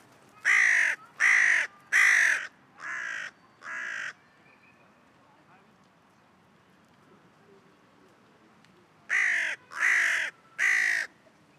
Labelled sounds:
Carrion Crow (Corvus corone)
- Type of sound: call
- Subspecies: corone
- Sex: female, male
- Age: adult
- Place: Jardin des Plantes, Paris, Paris, Île-de-France, France
- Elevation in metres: 40
- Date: 2019-12-08 15:00
- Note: W070 (in the foreground) and mate W084 (in the background) in territorial display during a dispute in roost territory. Distance: <5m Equipment: Tascam DR-100mkIII + Sennheiser ME66/K6 + Rycote Super Softie Edits: none